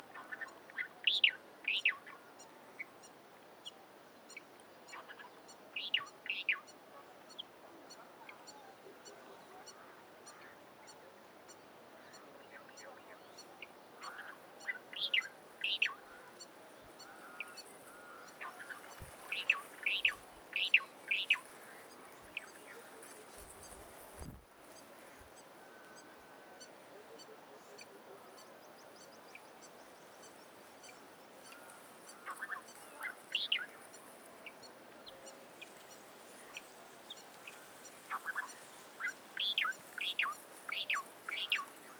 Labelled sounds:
Greater Swamp Warbler (Acrocephalus rufescens)
- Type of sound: song
- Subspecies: senegalensis
- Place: Technopôle, Dakar, Senegal
- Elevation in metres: 0
- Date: 2018-09-20 09:30